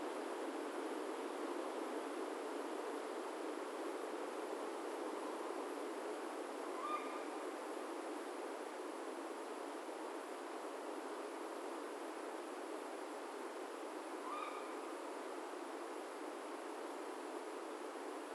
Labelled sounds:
Tawny Owl (Strix aluco)
- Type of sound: call